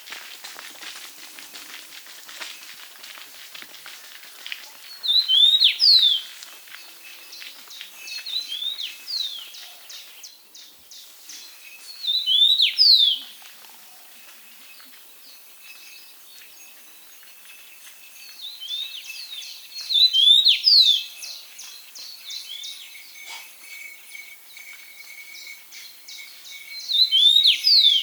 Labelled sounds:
Common Rosefinch (Carpodacus erythrinus)
- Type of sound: song